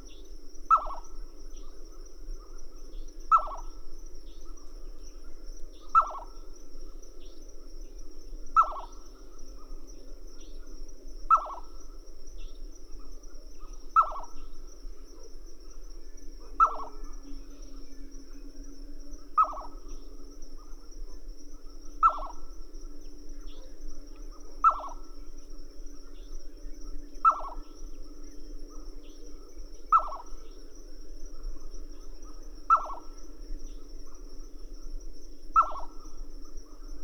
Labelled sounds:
Jerdon's Nightjar (Caprimulgus atripennis)
- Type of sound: flight call